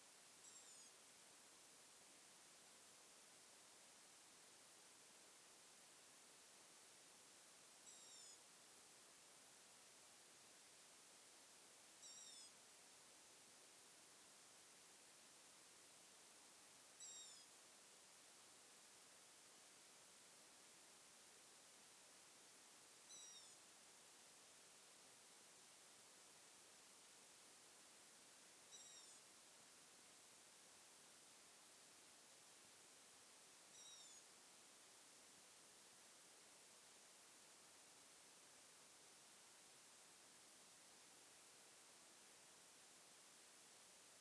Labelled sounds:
Long-eared Owl (Asio otus)